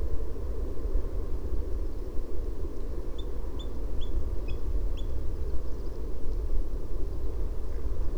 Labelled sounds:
Little Grebe (Tachybaptus ruficollis)
- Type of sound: call
- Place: Rosslare Harbour, Wexford, County Wexford, Ireland
- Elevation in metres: 20
- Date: 2023-08-05 23:30